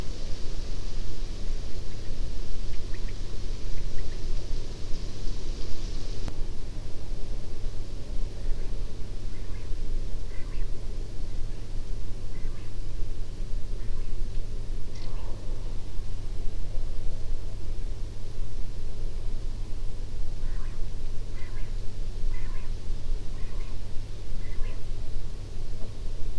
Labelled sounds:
Common Quail (Coturnix coturnix)
- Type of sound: nocturnal flight call
- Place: Copper Lane, Meath, County Meath, Ireland
- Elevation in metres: 90
- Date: 2022-05-24 01:30